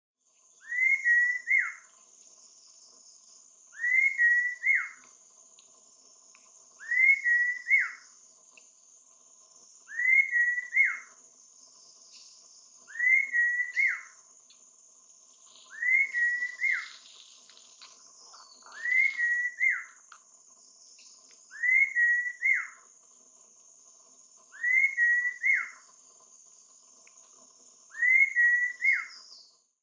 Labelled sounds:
Large Wren-Babbler (Turdinus macrodactylus)
- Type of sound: song
- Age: adult
- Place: Mersing (near Jementah), Johor, Malaysia
- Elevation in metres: 50
- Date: 2020-07-13 09:30